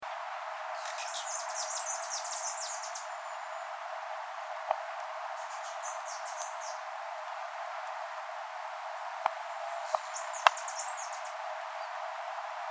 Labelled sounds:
Tyrian Metaltail (Metallura tyrianthina)
- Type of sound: call
- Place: Reserva Yanacocha, Volcan Pichincha, Pichincha, Ecuador
- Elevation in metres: 3500
- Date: 2014-07-02 08:00